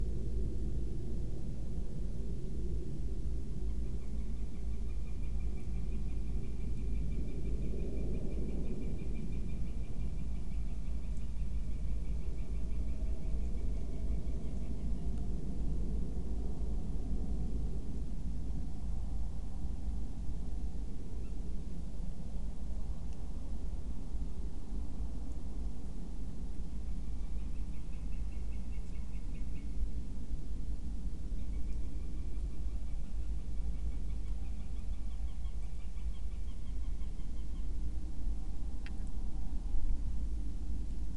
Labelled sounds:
Northern Goshawk (Accipiter gentilis)
- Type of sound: song
- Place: Bishops Wood, near Chipnall, Shropshire/Staffordshire, England, United Kingdom
- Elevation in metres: 140
- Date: 2023-05-13 00:30